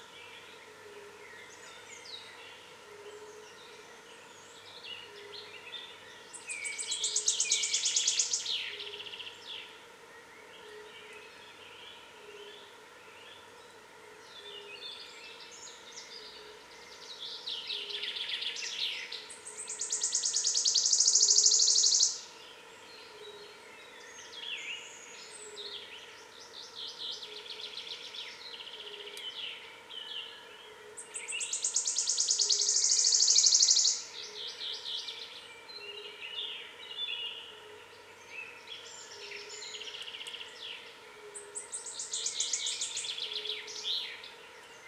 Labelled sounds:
Wood Warbler (Phylloscopus sibilatrix)
- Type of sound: song